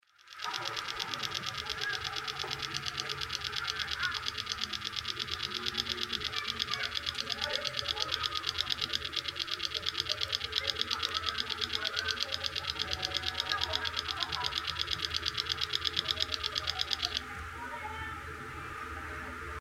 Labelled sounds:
Brown Bush Warbler (Locustella luteoventris)
- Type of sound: song
- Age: adult
- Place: Hubei, China
- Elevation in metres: 1800
- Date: 2023-04-30 16:46